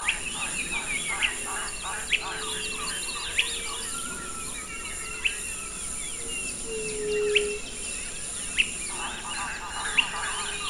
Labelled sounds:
Brown-crested Flycatcher (Myiarchus tyrannulus)
- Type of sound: call
- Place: La Pesca area, Tamaulipas, Mexico
- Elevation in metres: 0
- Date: 2000-06-10 09:00
- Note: ID certainty 80%. (Archiv. tape 105 side B track 21 seq. A)